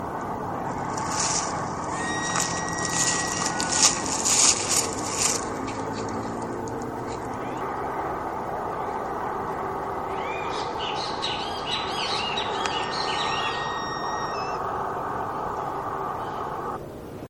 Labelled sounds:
Chaco Eagle (Buteogallus coronatus)
- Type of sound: song
- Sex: female, male
- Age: adult
- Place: Goiânia, Goiânia, State of Goiás, Brazil
- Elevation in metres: 800
- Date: 2022-06-25 09:00